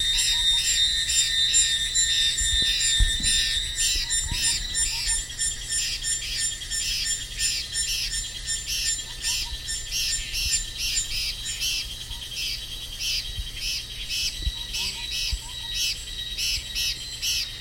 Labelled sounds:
Steere's Liocichla (Liocichla steerii)
- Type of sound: alarm call
- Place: 祥莉花園, Hsinchu County, Taiwan
- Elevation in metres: 1000
- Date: 2022-08-15 05:21